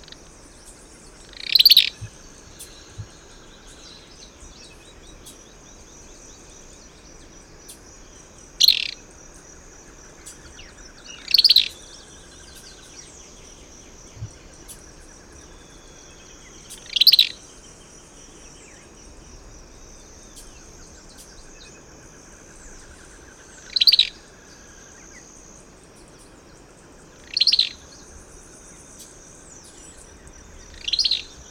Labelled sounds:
Mouse-colored Tyrannulet (Phaeomyias murina)
- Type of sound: song